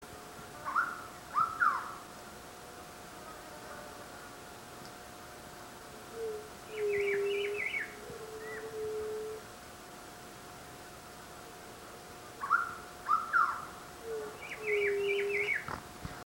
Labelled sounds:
Hooded Berryeater (Carpornis cucullata)
- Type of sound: song
- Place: Cerro das Almas - Capão do Leão, Rio Grande do Sul, Brazil
- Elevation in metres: 200
- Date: 2008-10-06 12:15